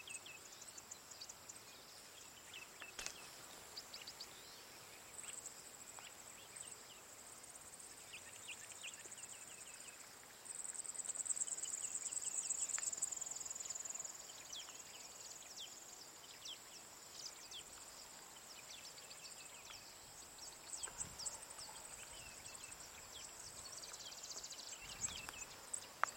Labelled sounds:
White-winged Widowbird (Euplectes albonotatus)
- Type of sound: call, song
- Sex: female, male
- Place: Nairobi, Nairobi, Kenya
- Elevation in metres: 1600
- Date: 2015-05-31 14:00
- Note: Very common throughout Nairobi National Park - at least 200 males seen in 5 hours, with 5 times as many females